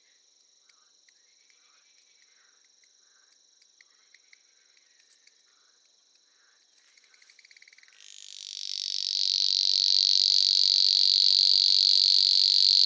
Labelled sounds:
Savi's Warbler (Locustella luscinioides)